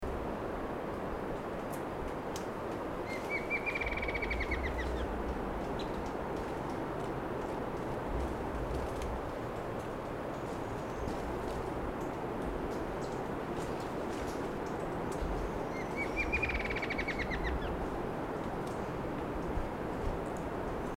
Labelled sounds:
Rufous-margined Antwren (Herpsilochmus rufimarginatus)
- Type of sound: song
- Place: Caraguatatuba, Caraguatatuba, São Paulo, Brazil
- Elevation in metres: 70
- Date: 2022-06-12 16:30